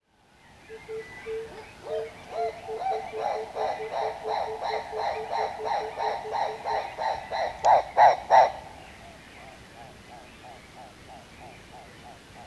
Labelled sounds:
Livingstone's Turaco (Tauraco livingstonii)
- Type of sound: call, song
- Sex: male
- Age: adult
- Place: Kiledo Lodge (formerly), Junction Gate, Chipinge, Manicaland Province, Zimbabwe
- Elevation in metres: 1100
- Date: 1993-01-11 06:30
- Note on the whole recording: A few birds singing in forest. Original analogue recording digitized. Minimal high pass filtering applied; normalized to -6dB